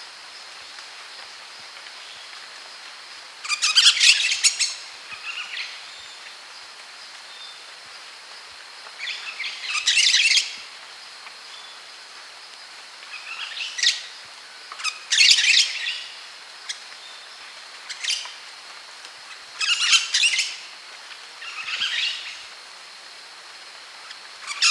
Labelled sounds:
White-eared Parakeet (Pyrrhura leucotis)
- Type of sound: call